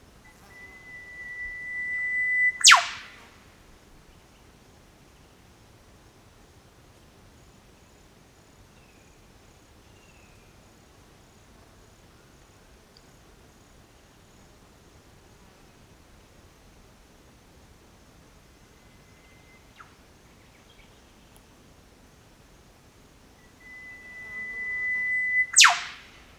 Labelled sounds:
Eastern Whipbird (Psophodes olivaceus)
- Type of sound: duet, song
- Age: adult
- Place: Penrose, Wingecarribee Shire Council, New South Wales, Australia
- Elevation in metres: 600
- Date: 2022-12-31 01:30
- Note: Signature whipcrack call with a reply from another whipbird more distantly. Shrubby acacia regrowth habitat from logging. Near to a creek with running water. Sunny and hot day